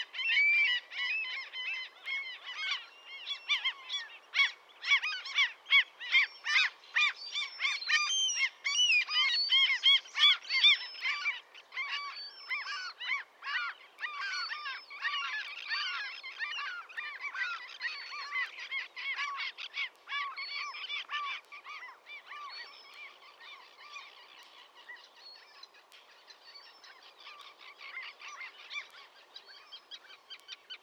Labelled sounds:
Common Gull (Larus canus)